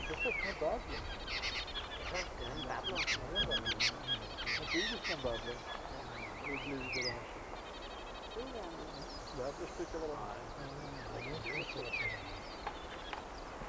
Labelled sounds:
Tibetan Babax (Pterorhinus koslowi)
- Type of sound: call
- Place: Kanda Shan Pass, Qinghai, China
- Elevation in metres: 3700
- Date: 2013-06-12 06:30
- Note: Quiet distant but the Tibetan Babax can be heard at 0:0, 0:6 and 0:11 seconds